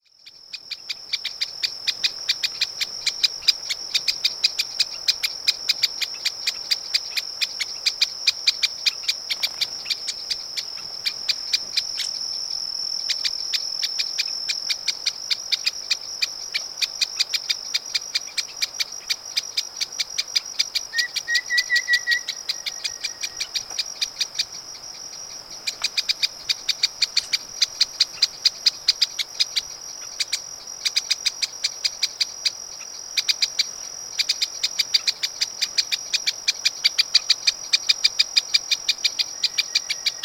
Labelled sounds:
Hill Prinia (Prinia superciliaris)
- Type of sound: call
- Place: KM34.5 Ridge Fork, Doi Inthanon National Park, Thailand
- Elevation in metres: 1600
- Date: 2014-07-09 10:30